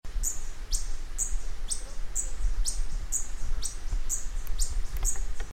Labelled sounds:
Lesser Violetear (Colibri cyanotus)
- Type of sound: call
- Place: Boquerón, Chiriqui, Panama
- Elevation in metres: 2100
- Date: 2011-12-10 11:49
- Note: The call continues repeating the same notes for more than 10 seconds